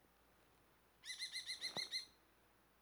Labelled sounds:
Common Kestrel (Falco tinnunculus)
- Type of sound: alarm call
- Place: Pount cam, Ouessant, Finistère, Bretagne, France
- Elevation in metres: 10
- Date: 2023-10-07 14:00